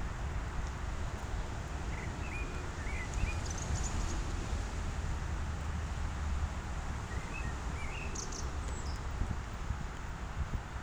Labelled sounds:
Common Blackbird (Turdus merula)
- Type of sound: song